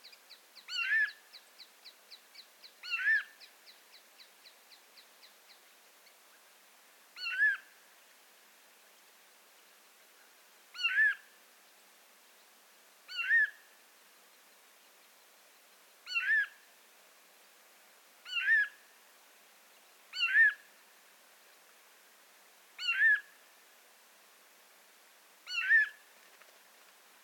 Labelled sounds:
Rufous-bellied Thrush (Turdus rufiventris)
- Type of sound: call